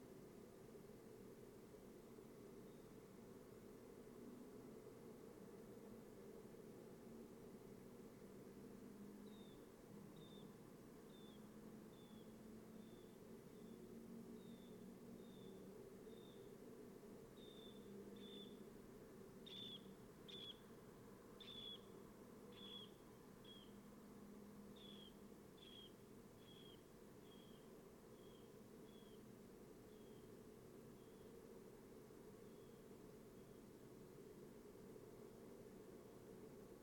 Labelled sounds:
Dunlin (Calidris alpina)
- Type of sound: nocturnal flight call
- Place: Great Britain (near Stirling), Stirling, Scotland, United Kingdom
- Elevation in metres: 10
- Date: 2020-09-20 01:30